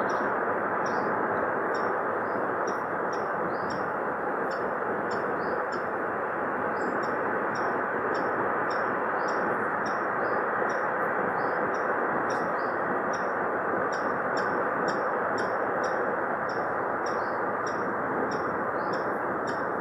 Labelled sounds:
Grey-headed Woodpecker (Picus canus)